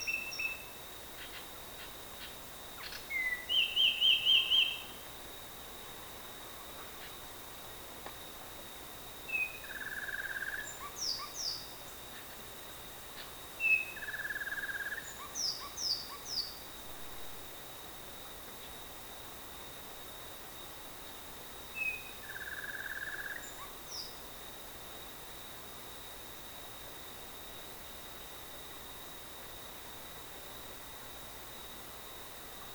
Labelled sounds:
Sepia-brown Wren (Cinnycerthia olivascens)